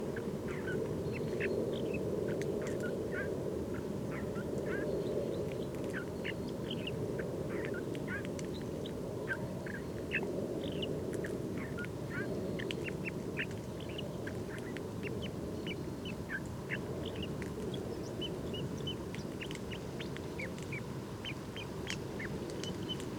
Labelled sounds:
Parrot Crossbill (Loxia pytyopsittacus)
- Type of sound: alarm call, call, flight call, song
- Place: Gambaiseuil, Yvelines, Île-de-France, France
- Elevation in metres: 130
- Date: 2018-02-18 08:30